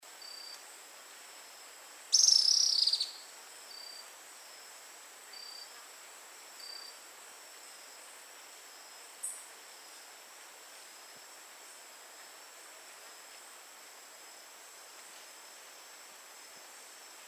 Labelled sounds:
Ecuadorian Tyrannulet (Phylloscartes gualaquizae)
- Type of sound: song
- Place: Aguas Verdes, San Martin, Peru
- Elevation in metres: 1100
- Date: 2015-07-27 09:00
- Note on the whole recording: Response to playback (but about 10 min after) from bird perched 5-8m up in Cecropia and second-growth edge along road. Flew higher and farther away after first vocalization